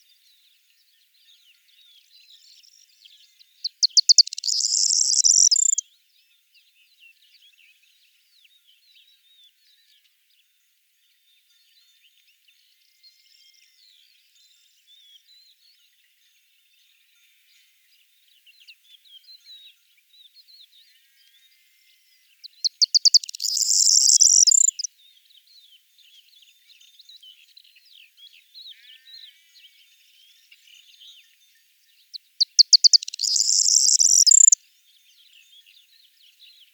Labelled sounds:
Corn Bunting (Emberiza calandra)
- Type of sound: song